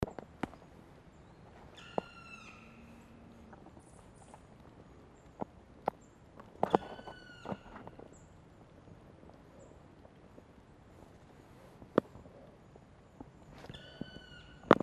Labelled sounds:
Black Woodpecker (Dryocopus martius)
- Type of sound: call
- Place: Starosambirs'kyi district, Lviv Oblast, Ukraine
- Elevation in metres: 750
- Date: 2018-11-04 14:30
- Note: Oldgrowth forest